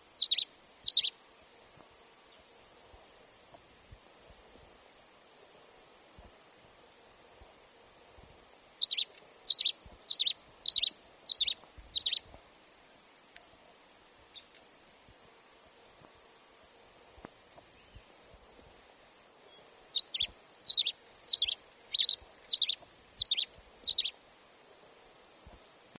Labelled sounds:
Grey-hooded Sierra Finch (Phrygilus gayi)
- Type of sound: song